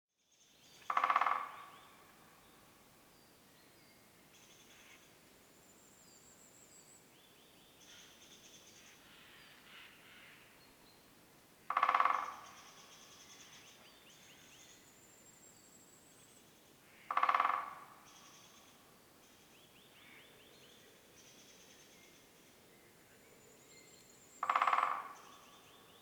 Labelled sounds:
Great Spotted Woodpecker (Dendrocopos major)
- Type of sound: drumming
- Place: Nébias, Aude, Occitanie, France
- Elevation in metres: 1000
- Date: 2023-04-10 09:00
- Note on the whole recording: r05 + so.2 stereo (em258)